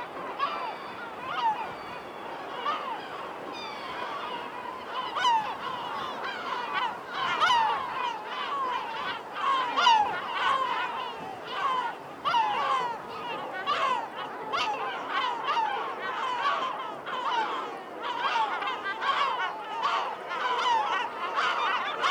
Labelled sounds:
Yellow-legged Gull (Larus michahellis)